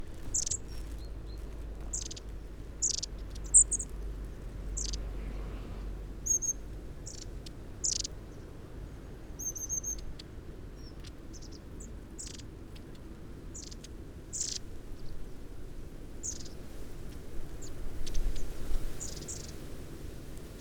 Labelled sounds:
Long-tailed Tit (Aegithalos caudatus)
- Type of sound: call, flight call
- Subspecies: rosaceus
- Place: Ryedale District, (near Helperthorpe), North Yorkshire, England, United Kingdom
- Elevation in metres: 80
- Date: 2020-11-16 08:08